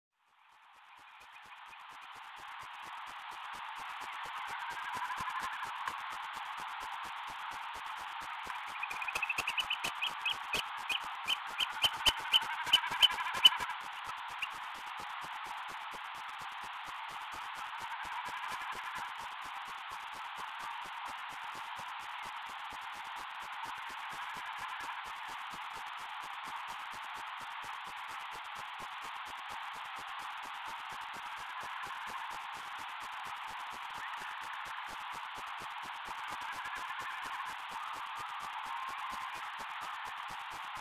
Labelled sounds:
Common Snipe (Gallinago gallinago)
- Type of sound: song
- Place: Groene Strand, Netherlands
- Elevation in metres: 0
- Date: 1987-04-17
- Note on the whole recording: Slechte opname. Groene Strand, 17, april. from:"Zangers op Terschelling in 1987",2004, Rombout de Wijs